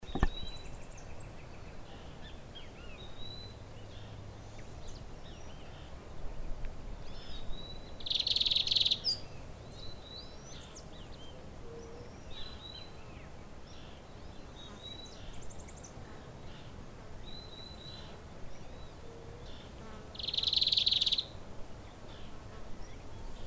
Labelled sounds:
Lesson's Seedeater (Sporophila bouvronides)
- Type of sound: song
- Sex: male
- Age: adult
- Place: Dibulla, La Guajira, Colombia
- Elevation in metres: 20
- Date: 2017-07-30 10:20